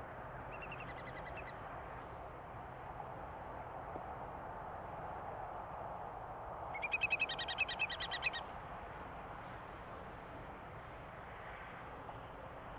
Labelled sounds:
Eurasian Whimbrel (Numenius phaeopus)
- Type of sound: flight call